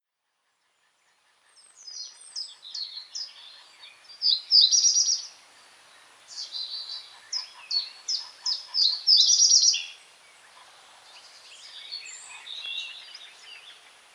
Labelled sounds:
Common Reed Bunting (Emberiza schoeniclus)
- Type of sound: song
- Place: Borculo, Berkelland, Gelderland, Netherlands
- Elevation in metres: 20
- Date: 2018-03-27 09:05